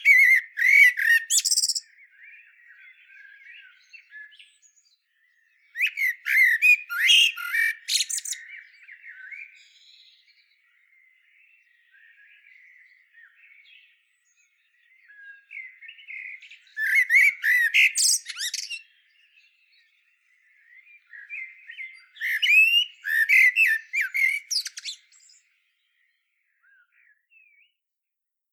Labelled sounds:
Common Blackbird (Turdus merula)
- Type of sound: song